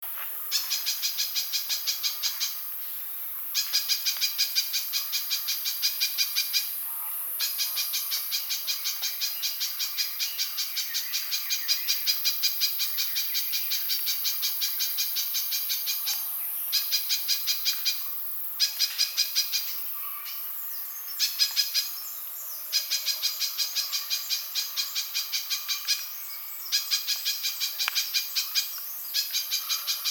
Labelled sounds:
Little Spiderhunter (Arachnothera longirostra)
- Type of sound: call
- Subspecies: longirostra
- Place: Kumily, Idukki, Kerala, India
- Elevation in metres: 900
- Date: 2018-02-03 15:30
- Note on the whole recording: Recorded 2 meters high in shrubs about 4 meters distance